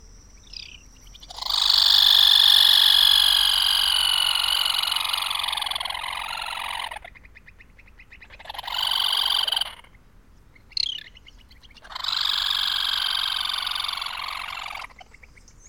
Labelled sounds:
Rufous-sided Crake (Laterallus melanophaius)
- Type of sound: song
- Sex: female, male
- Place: Botucatu, São Paulo, Brazil
- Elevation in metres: 800
- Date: 2019-08-15 11:00